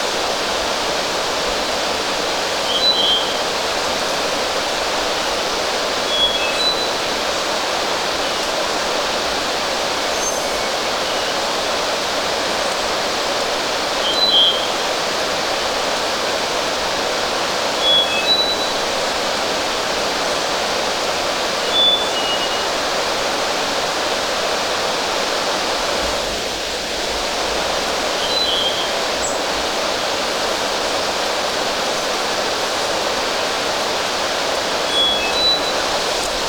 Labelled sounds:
Black-faced Solitaire (Myadestes melanops)
- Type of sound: song